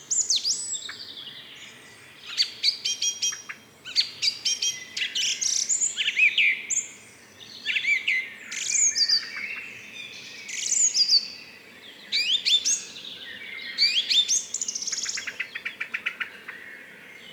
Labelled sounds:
Song Thrush (Turdus philomelos)
- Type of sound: song